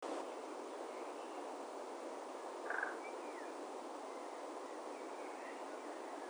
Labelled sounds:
Carrion Crow (Corvus corone)
- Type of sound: call, flight call
- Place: Augsburg, Hugenotten Weg -7brusta.nihol, Germany
- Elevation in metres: 500
- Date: 2016-07-06 19:30
- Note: "call in flight" -- in mixed forest -- sound was trapped -{habi III} hi, ... is this bird Oriolus oriolus or Garrulus glandarius? many thanks! best regards, johannes some datas to 06.07.2016 this habitat-location: sunrise: 05:23:09 a.m. Kulmination: 13:20:15 p.m. sunset: 21:16:56 p.m. civil twilight: 21:57:43 p.m. -- 04:42:15 a.m. nautical twilight: 22:54:05 p.m. -- 03:45:37 a.m. astronomical twilight: 00:26:42 a.m. -- 02:13:51 a.m